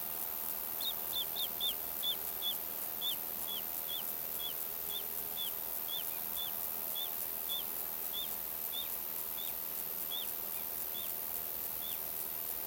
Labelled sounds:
Little Ringed Plover (Charadrius dubius)
- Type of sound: call, nocturnal flight call
- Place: Arrondissement de Villefranche-sur-Saône (near Arnas), Rhône, Auvergne-Rhône-Alpes, France
- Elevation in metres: 190
- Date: 2021-09-09 03:30